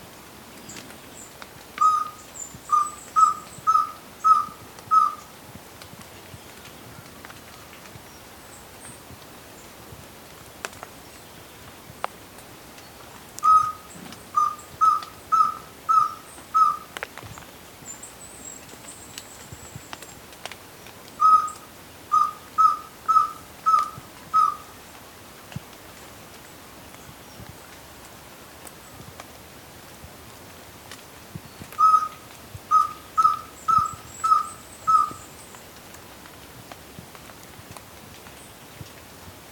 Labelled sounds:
Pale-billed Antpitta (Grallaria carrikeri)
- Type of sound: song
- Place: Cresta San Lorenzo, Amazonas, Peru
- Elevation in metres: 3100
- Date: 2013-08-11 09:00